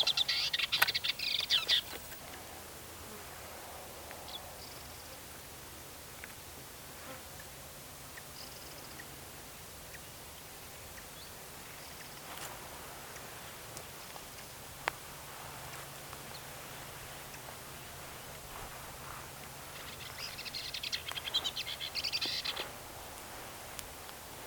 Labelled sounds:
Sykes's Warbler (Iduna rama)
- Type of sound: song